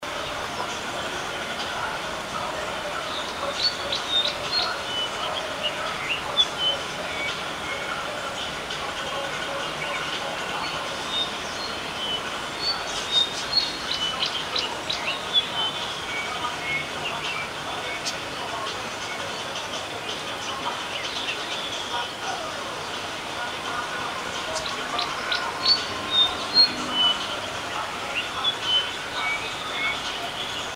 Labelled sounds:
Brown-throated Wattle-eye (Platysteira cyanea)
- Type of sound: song
- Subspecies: cyanea
- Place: Hotel Mondial, Bamenda, Cameroon
- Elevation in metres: 1200
- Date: 2012-04-04
- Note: Singing from the open woodland across from our balcony